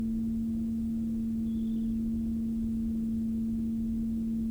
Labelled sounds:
Water Rail (Rallus aquaticus)
- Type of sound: nocturnal flight call
- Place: Arrondissement de Carpentras (near Bédoin), Vaucluse, Provence-Alpes-Côte d'Azur, France
- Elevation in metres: 340
- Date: 2022-03-16 23:30